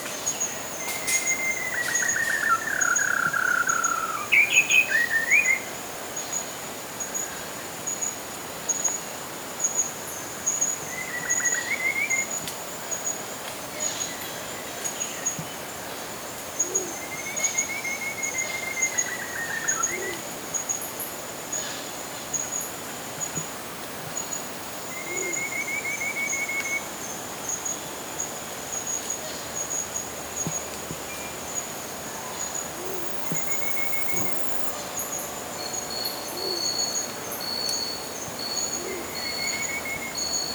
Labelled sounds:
White-browed Shama (Copsychus luzoniensis)
- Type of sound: song
- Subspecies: luzoniensis
- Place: Subic Bay Freeport Zone, Bataan, Central Luzon, Philippines
- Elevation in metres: 160
- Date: 2014-02-03 17:00
- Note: Zoom H2n (LoCut, 24/96) Audacity (Lowpass filter set at 1000Hz/6dB ; amplification with peak at -6dB)